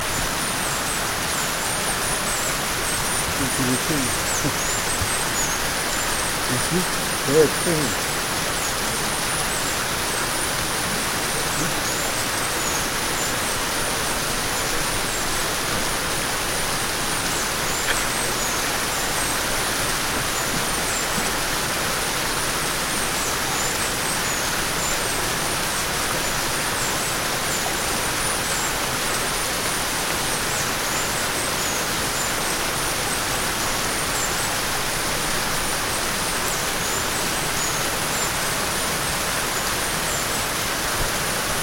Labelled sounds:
Olive Finch (Arremon castaneiceps)
- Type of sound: song
- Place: Podacarpus NP, near Bombuscaro river, Zamora Chinchipe, Ecuador
- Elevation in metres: 1100
- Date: 2020-01-28 10:28